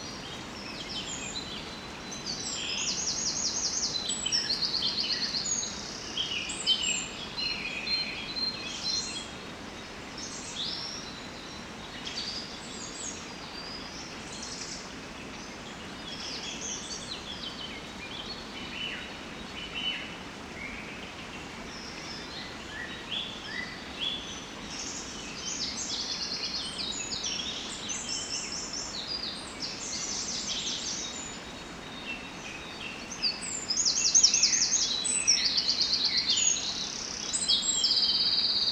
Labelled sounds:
Eurasian Wren (Troglodytes troglodytes)
- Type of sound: song